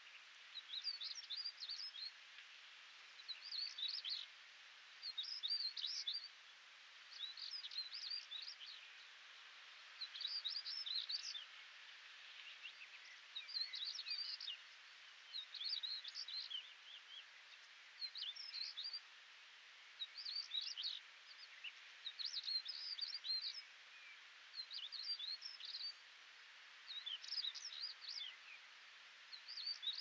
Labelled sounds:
European Stonechat (Saxicola rubicola)
- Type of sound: song